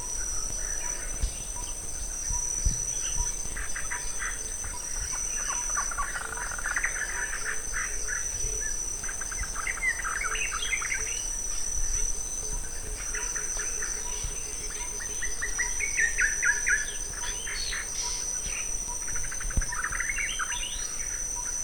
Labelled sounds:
Western Nicator (Nicator chloris)
- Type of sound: song